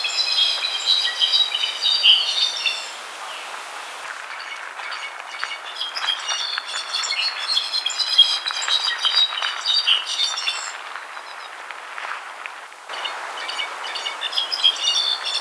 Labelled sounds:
Brown-backed Solitaire (Myadestes occidentalis)
- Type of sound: song